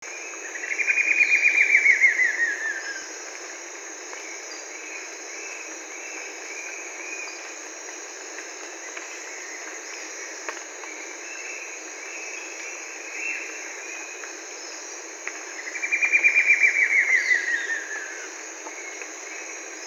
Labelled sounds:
Amazonian Barred Woodcreeper (Dendrocolaptes certhia)
- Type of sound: song
- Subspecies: retentus
- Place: Portel, state of Pará., Brazil
- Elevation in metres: 70
- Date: 2021-09-16 06:00